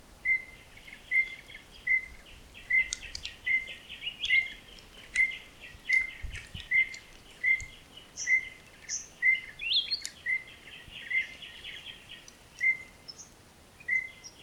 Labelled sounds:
Blue-eared Barbet (Psilopogon duvaucelii)
- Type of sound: call
- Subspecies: cyanotis
- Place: Tha Sao, Sai Yok District, Kanchanaburi, Thailand
- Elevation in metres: 380
- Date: 2022-02-05 14:00